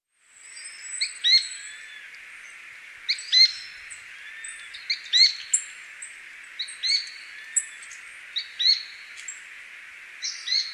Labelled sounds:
Azara's Spinetail (Synallaxis azarae)
- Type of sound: song
- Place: Manu road high, Peru
- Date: 2009-07-20 09:00
- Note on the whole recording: ID certainty 100%. (Archiv. tape 541 side A track 153 seq. A)